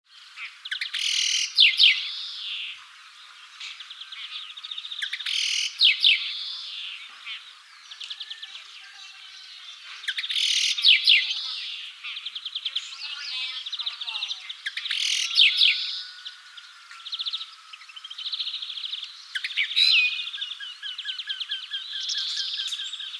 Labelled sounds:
Common Linnet (Linaria cannabina)
- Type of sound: song
- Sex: male
- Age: adult
- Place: Gmina Cyców, łęczyński, Lubelskie, Poland
- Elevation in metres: 170
- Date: 2021-05-15 12:00